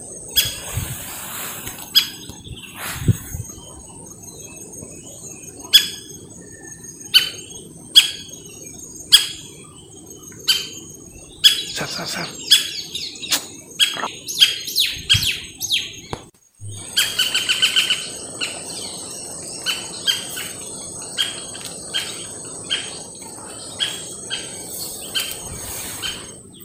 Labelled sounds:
Streak-throated Woodpecker (Picus xanthopygaeus)
- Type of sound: call
- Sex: female
- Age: adult
- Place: Coimbatore, Tamil Nadu, India
- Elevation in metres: 460
- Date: 2019-12-01 09:00
- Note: It was a family of birds with a Male, Female and a Juvenile. The Male and juvenile were flying across and this female remained static and was periodically giving this beep, before flying away with a flurry of noise